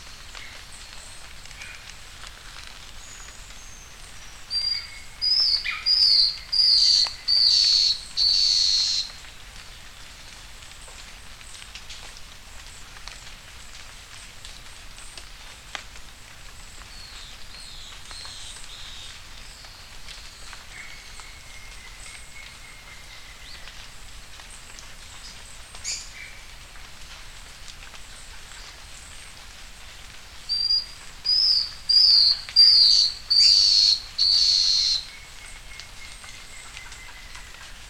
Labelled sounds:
Scaled Antbird (Drymophila squamata)
- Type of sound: song